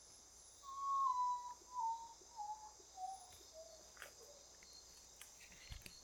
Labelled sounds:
Common Potoo (Nyctibius griseus)
- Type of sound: song
- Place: Talari Lodge, Costa Rica
- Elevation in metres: 700
- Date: 2019-03-07 18:00